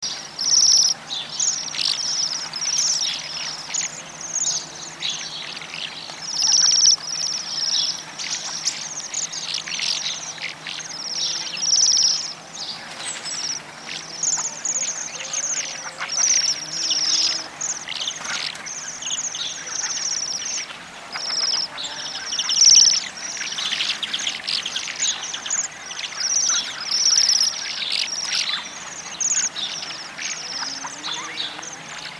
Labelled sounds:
Bohemian Waxwing (Bombycilla garrulus)
- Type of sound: call
- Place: Jyränkö, Heinola, Finland
- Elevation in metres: 100
- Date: 1996-01-07